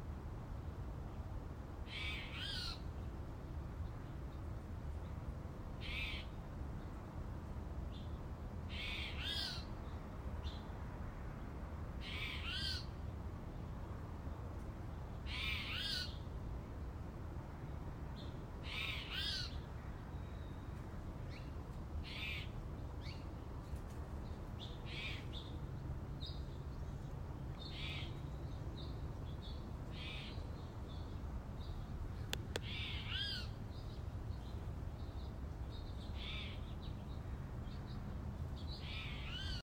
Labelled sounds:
Spotted Towhee (Pipilo maculatus)
- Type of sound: dawn song